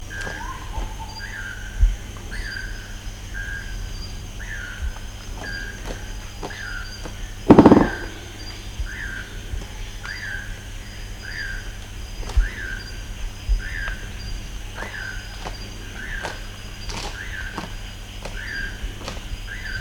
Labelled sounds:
Guayaquil Woodpecker (Campephilus gayaquilensis)
- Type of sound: song
- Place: Bilsa Research Station, Ecuador
- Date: 2002-10-11 09:20
- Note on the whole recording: Perch height 25 m. Distance to mike: 30 m. five loud crisp drums by single bird; no response to playback of a drum. Habitat: Evergreen foothill forest, Palms, Roadside. Ref: EC06A255